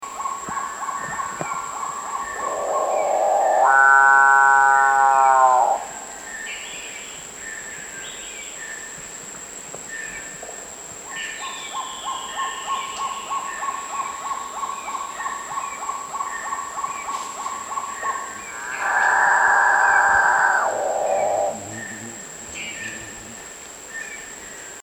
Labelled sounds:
Capuchinbird (Perissocephalus tricolor)
- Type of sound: call, song
- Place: Amajari, State of Roraima, Brazil
- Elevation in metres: 130
- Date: 2019-02-04 07:30